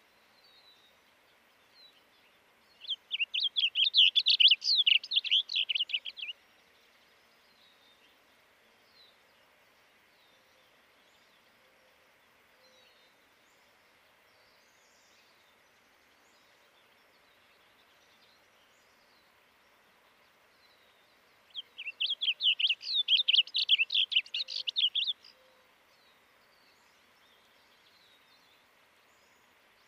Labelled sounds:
Blue Grosbeak (Passerina caerulea)